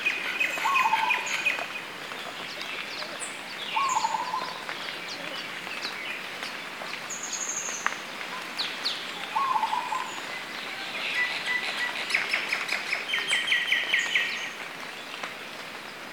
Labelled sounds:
Common Myna (Acridotheres tristis)